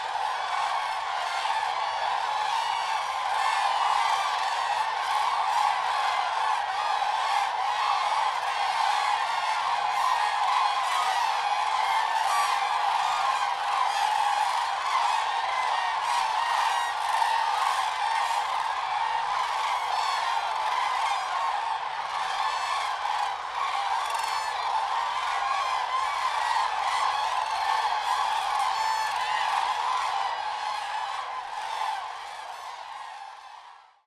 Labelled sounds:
Common Crane (Grus grus)
- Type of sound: call